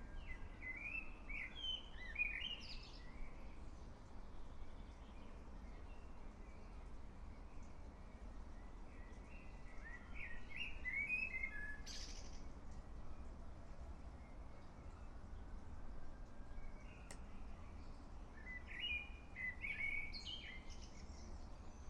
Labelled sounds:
Common Blackbird (Turdus merula)
- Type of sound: song